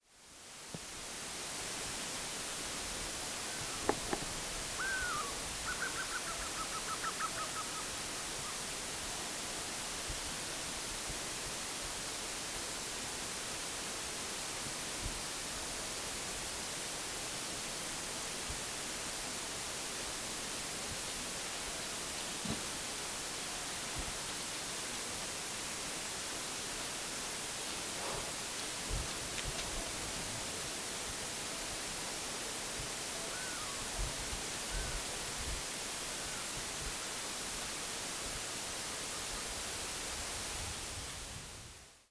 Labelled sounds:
Great Spotted Cuckoo (Clamator glandarius)
- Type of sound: nocturnal flight call
- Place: Alvega e Concavada (near Concavada), Abrantes, Santarém, Portugal
- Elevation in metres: 110
- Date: 2020-04-04 00:30